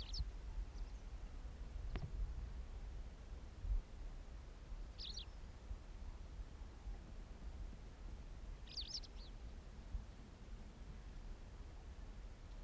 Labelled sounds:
White Wagtail (Motacilla alba)